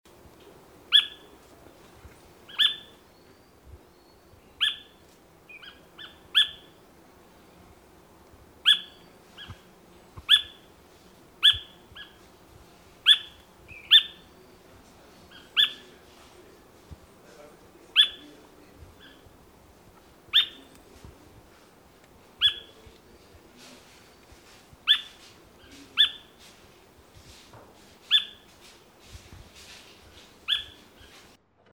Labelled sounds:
Unicolored Tapaculo (Scytalopus unicolor)
- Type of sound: call
- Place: Bosque Cachil, Peru
- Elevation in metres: 2600
- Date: 2010-07-24 08:14
- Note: 'keep' calls in response to playback